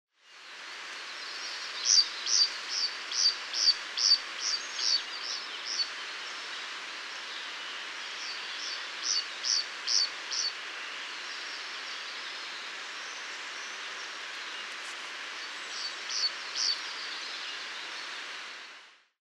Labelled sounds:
Black-throated Prinia (Prinia atrogularis)
- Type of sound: song
- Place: Lower Mandala road, Arrunachal Pradesh, India
- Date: 2018-04-06 06:00